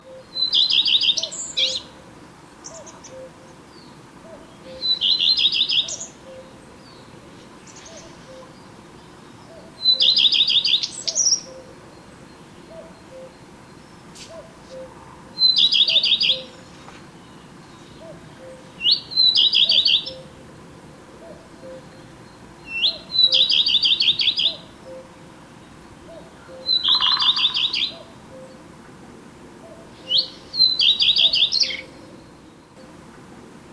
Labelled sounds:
Common Redstart (Phoenicurus phoenicurus)
- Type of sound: song
- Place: Toivakka, Jyväskylä, Central Finland, Finland
- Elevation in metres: 180
- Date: 2012-05-16 07:00